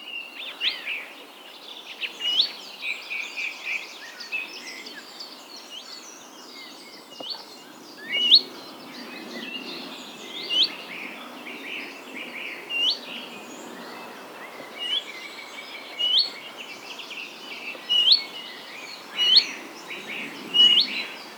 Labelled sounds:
Willow Warbler (Phylloscopus trochilus)
- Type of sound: call